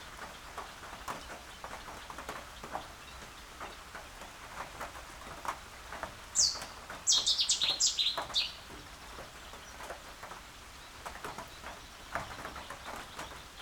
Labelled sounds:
Cetti's Warbler (Cettia cetti)
- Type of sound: song